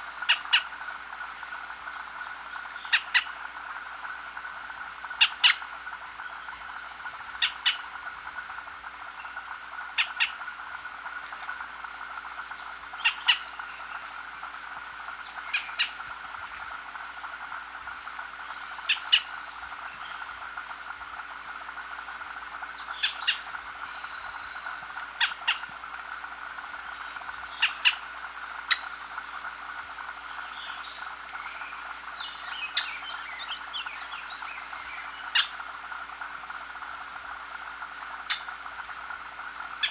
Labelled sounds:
Pinto's Spinetail (Synallaxis infuscata)